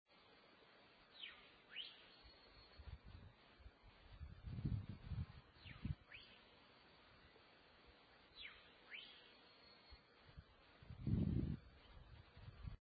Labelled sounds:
Olive Whistler (Pachycephala olivacea)
- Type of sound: call, song
- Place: Baw Baw Village, Victoria, Australia
- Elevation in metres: 1500
- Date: 2016-01-24 11:00